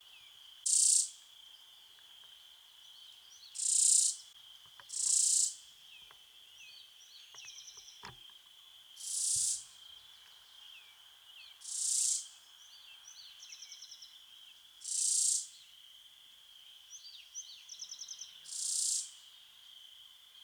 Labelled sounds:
Crescent-chested Warbler (Oreothlypis superciliosa)
- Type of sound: song
- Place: San Juan Bautista Guelache, Oaxaca, Mexico
- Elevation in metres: 2200
- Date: 2022-06-05 08:16